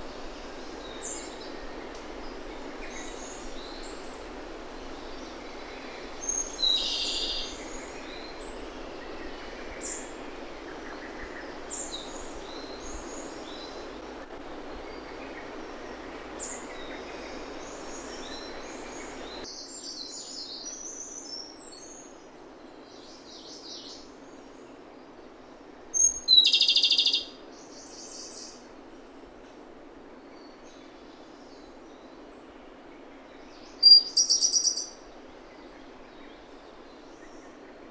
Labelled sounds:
Japanese Robin (Larvivora akahige)
- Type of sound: song